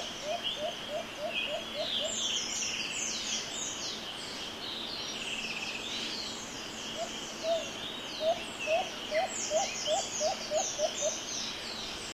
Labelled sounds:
White-eared Brown Dove (Phapitreron leucotis)
- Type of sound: song